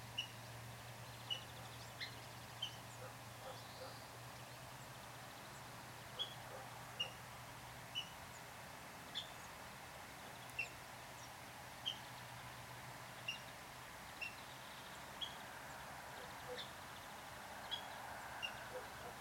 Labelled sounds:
Water Rail (Rallus aquaticus)
- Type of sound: call